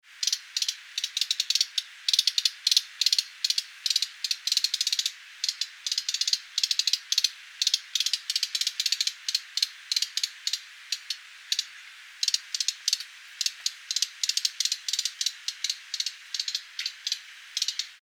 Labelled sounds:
Malagasy Brush Warbler (Nesillas typica)
- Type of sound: call
- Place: Ranomafana National Park, Madagascar
- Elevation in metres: 950
- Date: 2019-08-09